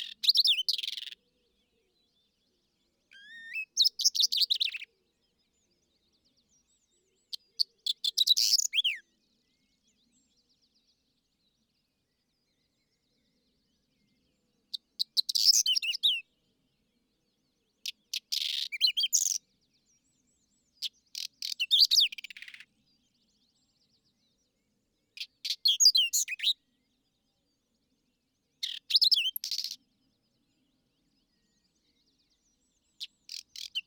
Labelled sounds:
Whinchat (Saxicola rubetra)